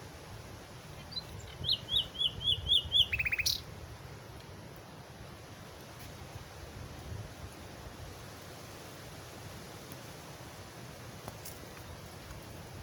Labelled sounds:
Common Nightingale (Luscinia megarhynchos)
- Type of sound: song